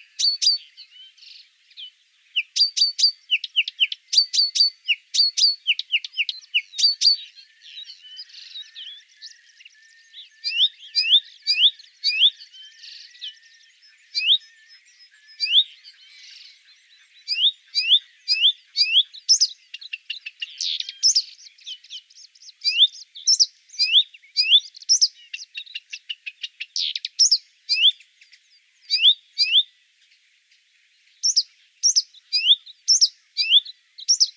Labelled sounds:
Blyth's Reed Warbler (Acrocephalus dumetorum)
- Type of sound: song